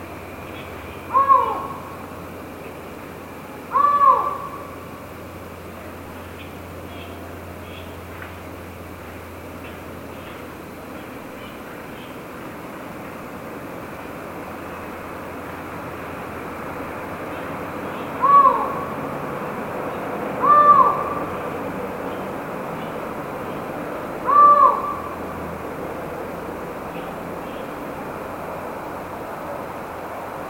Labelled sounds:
Collared Forest Falcon (Micrastur semitorquatus)
- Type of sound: call
- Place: Xalapa Enríquez, Xalapa, Veracruz, Mexico
- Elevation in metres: 1400
- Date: 2016-03-05 07:30